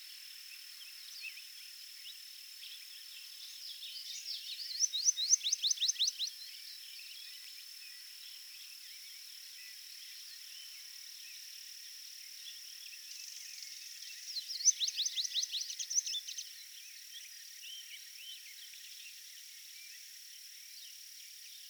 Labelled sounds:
Cinnamon-rumped Seedeater (Sporophila torqueola)
- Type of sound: song